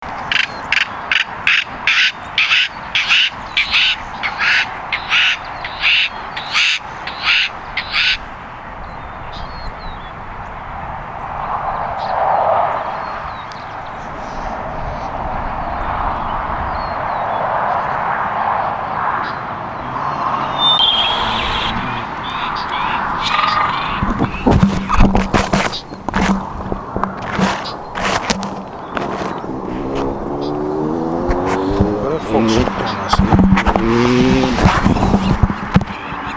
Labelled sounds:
Northern Black Korhaan (Afrotis afraoides)
- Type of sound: call
- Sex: male, uncertain
- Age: adult
- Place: Grassland area near Marianne ave, Centurion, Gauteng, South Africa
- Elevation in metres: 1400
- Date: 2020-12-17 10:00